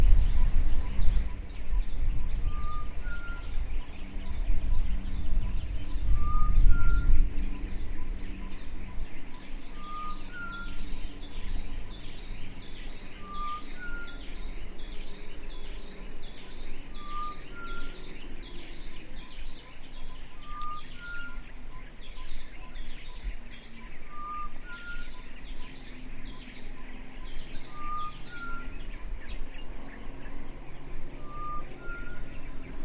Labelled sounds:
Fire-crested Alethe (Alethe castanea)
- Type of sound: song
- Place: Kahuzi-Biega National Park, Mount Bugulumiza, Congo (Democratic Republic)
- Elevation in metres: 2400
- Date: 2012-04-23
- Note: Natural vocalization. Unseen in thick understory in regenerating montane forest. Switched to a harsh scolding call after playback, but I don't have a recording of that. Possible a bush-shrike? [Originally uploaded as a mystery, identified by David Moyer.]